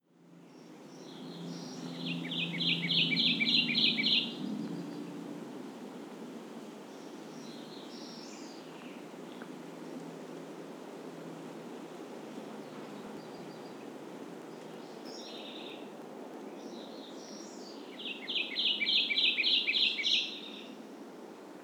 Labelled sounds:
Kentucky Warbler (Geothlypis formosa)
- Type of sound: song
- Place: Atascadero, Cerro Alto Campground, San Luis Obispo County, California, United States
- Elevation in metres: 300
- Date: 2020-05-29 16:42